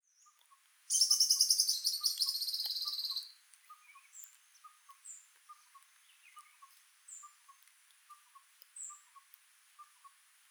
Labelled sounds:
Violet Cuckoo (Chrysococcyx xanthorhynchus)
- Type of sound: song
- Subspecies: xanthorhynchus
- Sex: male
- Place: Naka - Blue Lagoon 1, Vang Vieng, Vientiane Province, Laos
- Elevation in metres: 260
- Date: 2021-01-09 09:15
- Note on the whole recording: Male singing at start of recording and at 1:39, then flying off to a different tree and singing again briefly (2:02)